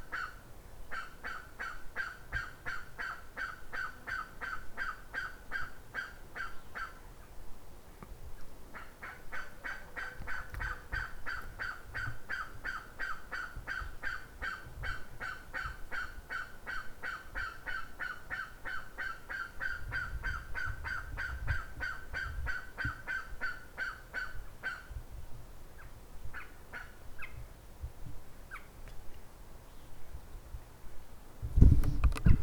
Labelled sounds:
Andean Guan (Penelope montagnii)
- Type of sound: call